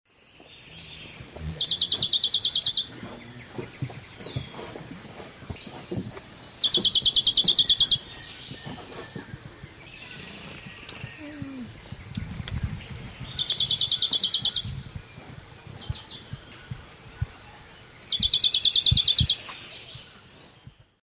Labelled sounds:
Tropical Gnatcatcher (Polioptila plumbea)
- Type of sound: song
- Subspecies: parvirostris
- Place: Orellana: 'Tiputini Biodiversity Station', Ecuador
- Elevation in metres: 235
- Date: 2003-04-16 07:50